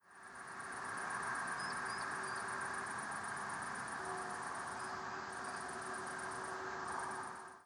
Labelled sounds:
Common Sandpiper (Actitis hypoleucos)
- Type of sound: nocturnal flight call
- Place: Bielefeld, North Rhine-Westphalia, Germany
- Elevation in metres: 110
- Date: 2020-08-18 00:12
- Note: Unknown putative flight call captured during continous nocturnal recording. The recording took place within a residential area, approx. 70 metres from the next forest edge. The two call bouts were separated by a gap of 13 sec, which I removed in the uploaded file version. Any comments on the ID are very much apreciated! Resolved!